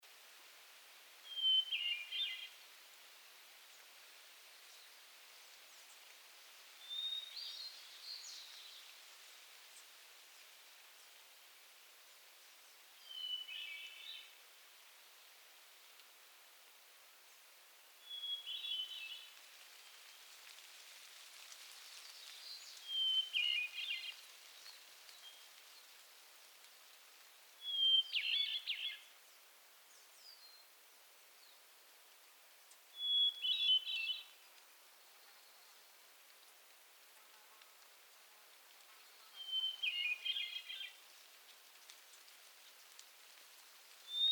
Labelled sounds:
Hermit Thrush (Catharus guttatus)
- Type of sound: song
- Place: Observatorio area, Sierra San Pedro Martir, Baja California, Mexico
- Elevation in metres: 2600
- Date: 2001-06-15